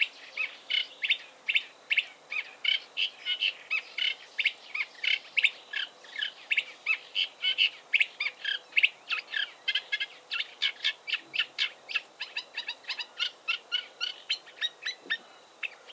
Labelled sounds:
Eurasian Reed Warbler (Acrocephalus scirpaceus)
- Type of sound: song